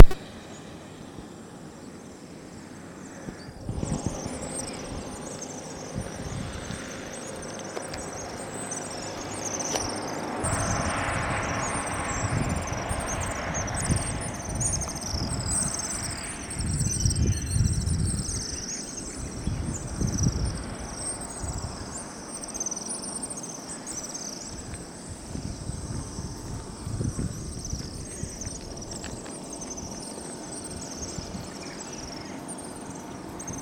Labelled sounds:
Little Swift (Apus affinis)
- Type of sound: song
- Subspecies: aerobates
- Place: Ebi River Bridge, Ghana
- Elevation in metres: 5
- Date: 2021-11-07 16:00